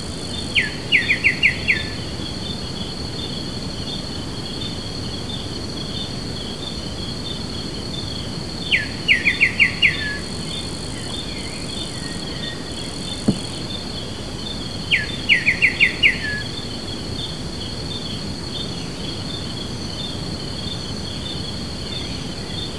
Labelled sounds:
White-winged Becard (Pachyramphus polychopterus)
- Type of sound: song